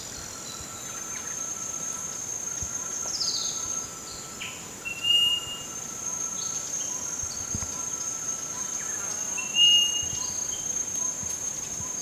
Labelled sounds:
Blackcap Illadopsis (Illadopsis cleaveri)
- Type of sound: call
- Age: adult
- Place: Djomo, Bayanga, Sangha-Mbare, Central African Republic
- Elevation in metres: 380
- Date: 2021-03-14 09:00